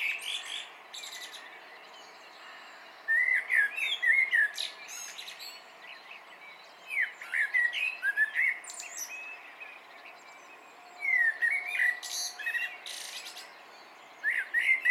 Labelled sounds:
Common Blackbird (Turdus merula)
- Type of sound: song